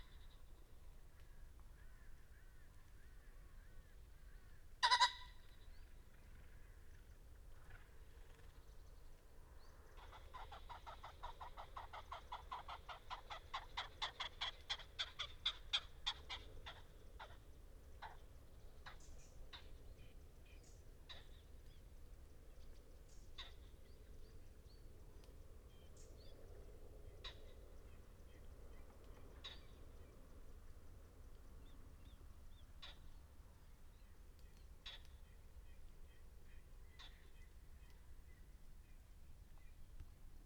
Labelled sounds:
Common Pheasant (Phasianus colchicus)
- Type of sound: call